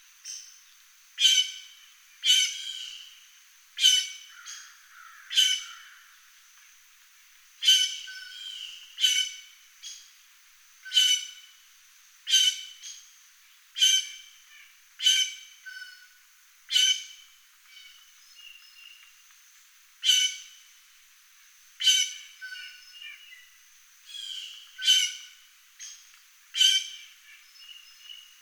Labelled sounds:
Blue Jay (Cyanocitta cristata)
- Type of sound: call
- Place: Sewanee, Franklin County, Tennessee, United States
- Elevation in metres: 580
- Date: 2007-08-04 05:51
- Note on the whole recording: Contact calls from a flock of about 5 birds